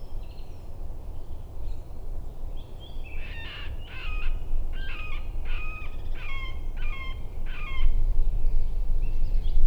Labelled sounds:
Middle Spotted Woodpecker (Dendrocoptes medius)
- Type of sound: song
- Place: Parc naturel régional d'Armorique (near Le Faou), Finistere, Brittany, France
- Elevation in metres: 120
- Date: 2023-02-13 09:30